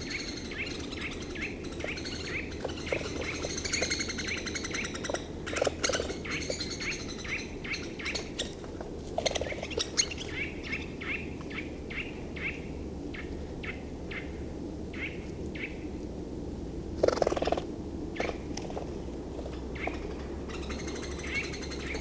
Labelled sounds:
Lesser Spotted Woodpecker (Dryobates minor)